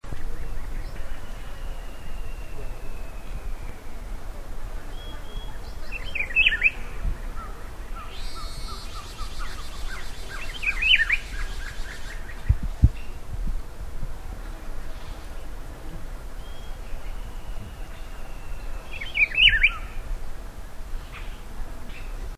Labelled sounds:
Rufous-browed Peppershrike (Cyclarhis gujanensis)
- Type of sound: song
- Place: Puerto Lopez, Rio Humea (meta), Colombia
- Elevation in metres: 102
- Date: 2010-10-07 6:16